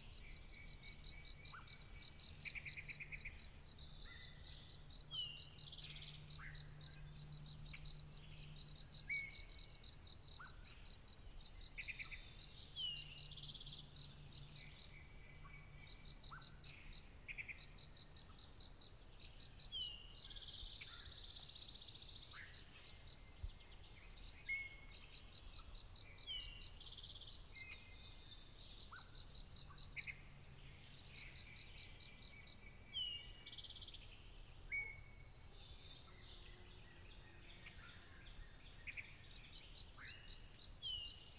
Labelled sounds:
Blue-winged Warbler (Vermivora cyanoptera)
- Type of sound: song